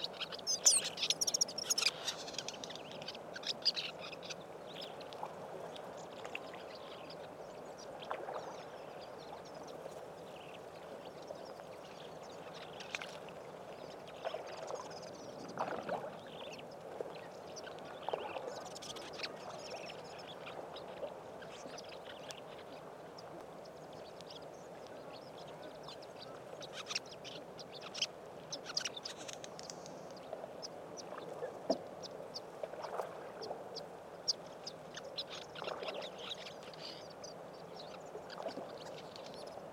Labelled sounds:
Brown-throated Martin (Riparia paludicola)
- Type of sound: flight call